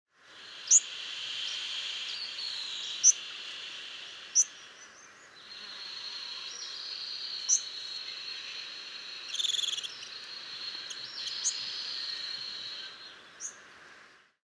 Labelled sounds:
Crowned Slaty Flycatcher (Griseotyrannus aurantioatrocristatus)
- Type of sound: call
- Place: San Jose de las Salinas, Córdoba, Argentina
- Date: 2013-10-25 08:00